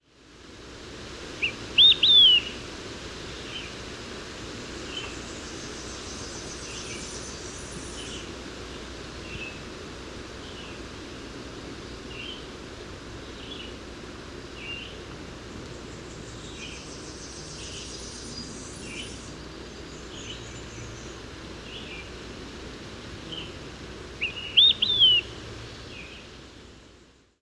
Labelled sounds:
Olive-sided Flycatcher (Contopus cooperi)
- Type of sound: song
- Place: Peace River B (near Goodlow), Peace River, British Columbia, Canada
- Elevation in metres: 750
- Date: 2018-06-16 15:30
- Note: Calling from high in the trees. Wind had started to pick-up